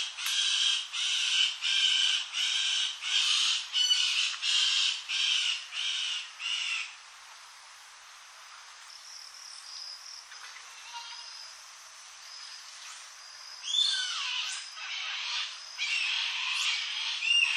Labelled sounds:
Yellow-headed Caracara (Milvago chimachima)
- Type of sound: alarm call